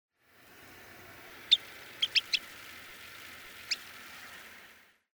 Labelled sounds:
Sanderling (Calidris alba)
- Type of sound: flight call
- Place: Parrish Park, Titusville, Brevard County, Florida, United States
- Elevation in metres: 0
- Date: 2014-03-06 11:44
- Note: at least one called at takeoff from mixed shorebird species flock on shore